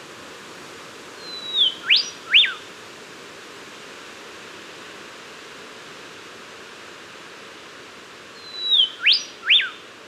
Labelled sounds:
Olive Whistler (Pachycephala olivacea)
- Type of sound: song